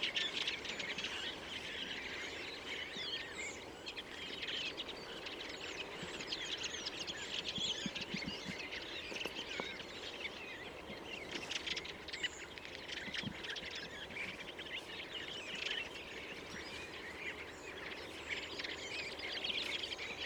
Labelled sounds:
Redwing (Turdus iliacus)